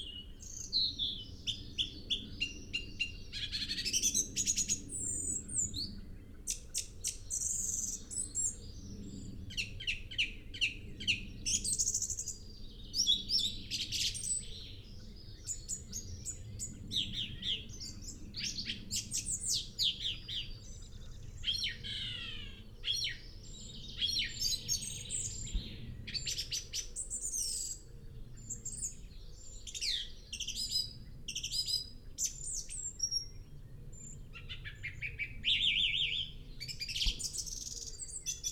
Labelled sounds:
Song Thrush (Turdus philomelos)
- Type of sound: song